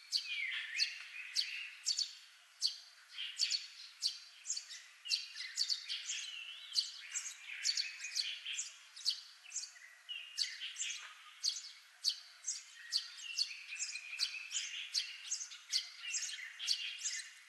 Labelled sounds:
Eurasian Tree Sparrow (Passer montanus)